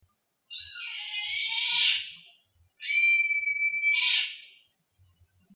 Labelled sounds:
Yellow-headed Caracara (Milvago chimachima)
- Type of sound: call, song
- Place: Medellín, Medellín, Antioquia, Colombia
- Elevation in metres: 1632
- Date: 2016-12-11 06:00
- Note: This bird nests in the roof of a building, every morning around 5:45 am it does this sound, it becomes more noisy late in the afternoon. I reduced the background noise in Adobe Audition